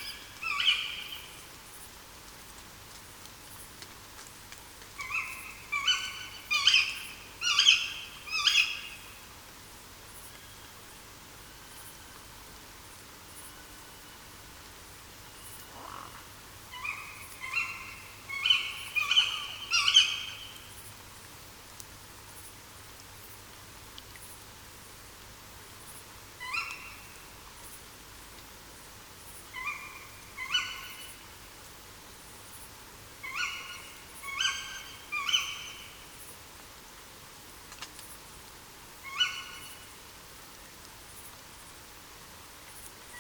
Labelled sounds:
Tawny Owl (Strix aluco)
- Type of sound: call